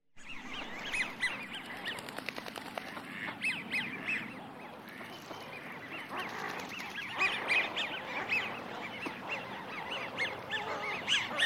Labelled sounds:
American Wigeon (Mareca americana)
- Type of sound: call
- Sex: female, male
- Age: adult
- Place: Jericho Beach Park (near Vancouver), Metro Vancouver, British Columbia, Canada
- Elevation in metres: 0
- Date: 1989-02-07 10:00